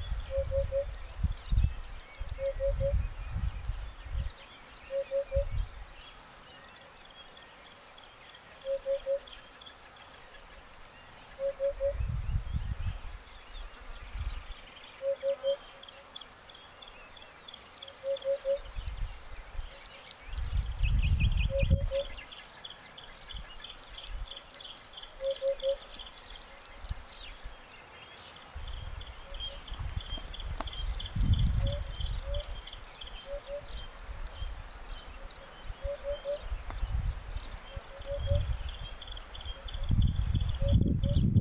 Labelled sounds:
African Hoopoe (Upupa africana)
- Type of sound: call